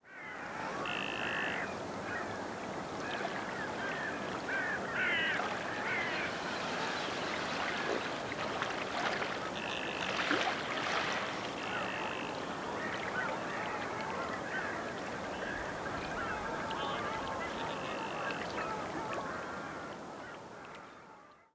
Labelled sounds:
Common Goldeneye (Bucephala clangula)
- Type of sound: display
- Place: Kallvik, Helsinki, Uusimaa, Finland
- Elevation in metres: 0
- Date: 2022-03-23 07:00